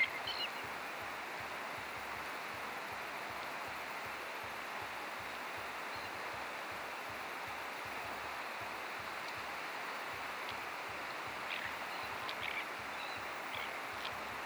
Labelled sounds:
Sandwich Tern (Thalasseus sandvicensis)